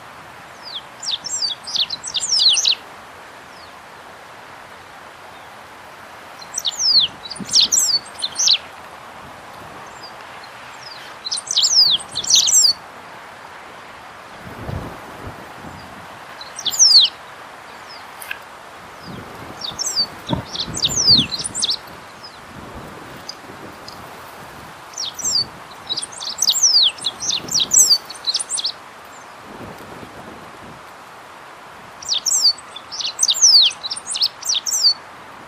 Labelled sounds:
Pampa Finch (Embernagra platensis)
- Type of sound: song
- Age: adult
- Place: Rio Grande, Rio Grande do Sul, Brazil
- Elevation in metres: 10
- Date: 2021-11-12 7:21